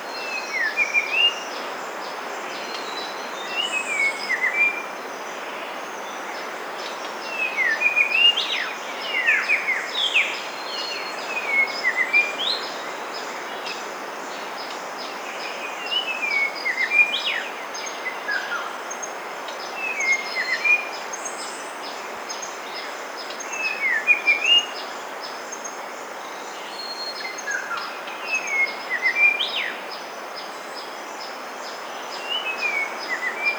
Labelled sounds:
White-vented Shama (Copsychus niger)
- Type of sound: song